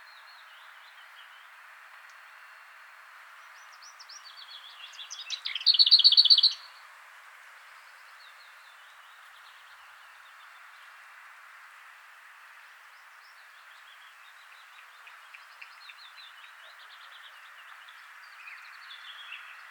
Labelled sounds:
Lesser Whitethroat (Curruca curruca)
- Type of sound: song